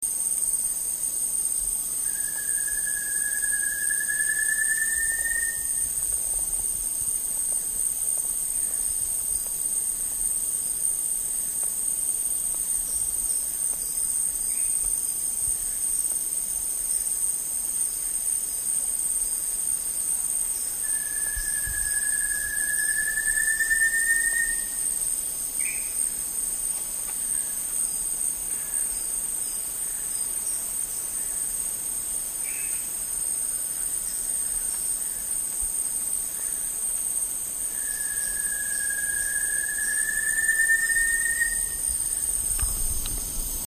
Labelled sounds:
Black-headed Antthrush (Formicarius nigricapillus)
- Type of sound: song
- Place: El Valle-Utría National Park Trail, Colombia
- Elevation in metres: 30
- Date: 2014-01-28 16:00